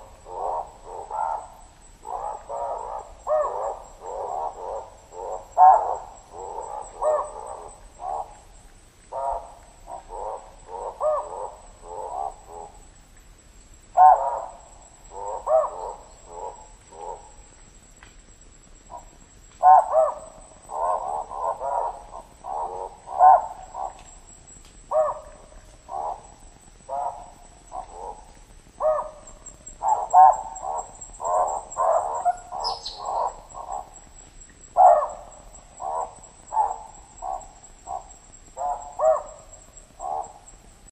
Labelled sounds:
Mantanani Scops Owl (Otus mantananensis)
- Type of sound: call